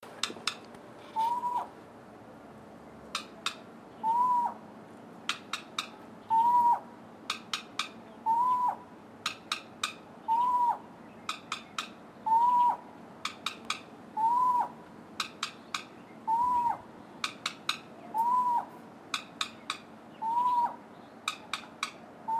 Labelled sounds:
Grey-headed Bushshrike (Malaconotus blanchoti)
- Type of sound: call, bill snapping call
- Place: Grahamstown, Western District, Eastern Cape, South Africa
- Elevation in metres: 600
- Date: 2018-05-08 11:30
- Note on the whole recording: The bill snapping (2 or 3 note) snapping call of a Grey-headed Bushshrike in a large tree in a suburban garden. This bill snapping is done with head raised and the low whistle after each bill snapping sequence is done with the head bowed. Recorded in late autumn